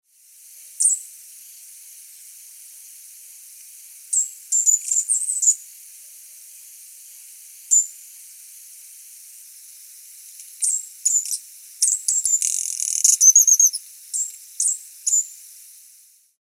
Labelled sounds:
Green-backed Firecrown (Sephanoides sephaniodes)
- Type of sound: song
- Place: PN Lago Puelo, Chubut, Argentina